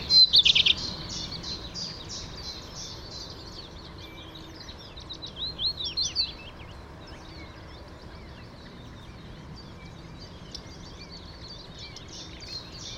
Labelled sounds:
Common Redstart (Phoenicurus phoenicurus)
- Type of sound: song